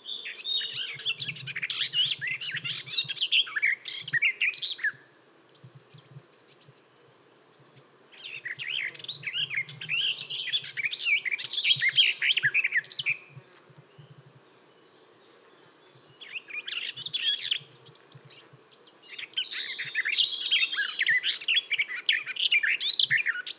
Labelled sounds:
Garden Warbler (Sylvia borin)
- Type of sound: song